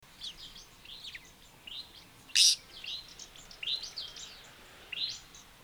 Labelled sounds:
Rüppell's Black Chat (Myrmecocichla melaena)
- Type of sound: call
- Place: Portuguese Bridge, Debre Libanos, Ethiopia
- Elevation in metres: 3100
- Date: 2014-12-19 16:20
- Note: natural vocalization; a single call from one of a pair perched on a small bush on the side of a small but steep canyon through open, dry brushy country